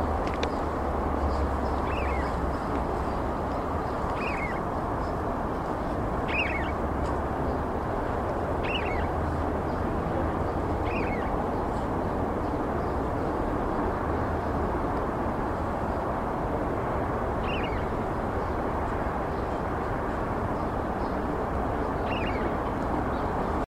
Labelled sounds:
Grey Hypocolius (Hypocolius ampelinus)
- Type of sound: call